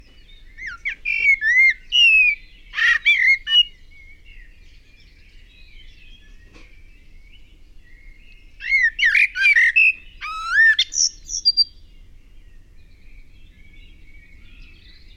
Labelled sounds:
Common Blackbird (Turdus merula)
- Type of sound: song
- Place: Ireland (near Cobh), Cork, County Cork, Ireland
- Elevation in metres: 30
- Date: 2021-03-04 07:00